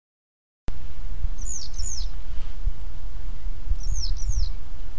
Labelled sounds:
Western Yellow Wagtail (Motacilla flava)
- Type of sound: call
- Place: Vlissingen, Vlissingen, Zeeland, Netherlands
- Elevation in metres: 0
- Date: 2014-05-01 14:00
- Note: Call of a Yellow wagtail when flying away from a spot